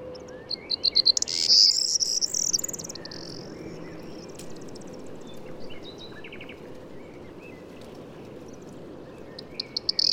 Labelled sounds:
Corn Bunting (Emberiza calandra)
- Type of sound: song